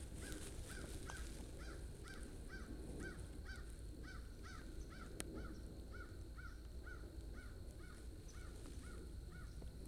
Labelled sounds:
American Crow (Corvus brachyrhynchos)
- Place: Refuge faunique Marguerite-d'Youville, Châteauguay, Roussillon, Québec, Canada
- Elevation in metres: 20
- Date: 2022-09-29 15:30
- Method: in the hand